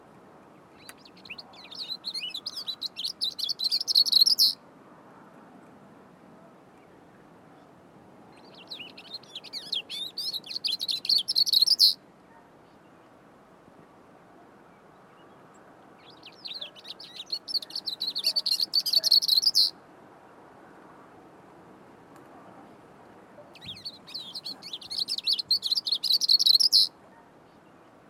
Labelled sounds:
Cape Grassbird (Sphenoeacus afer)
- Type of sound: song
- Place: Grahamstown, Western District, Eastern Cape, South Africa
- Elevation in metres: 650
- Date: 2019-08-01 08:30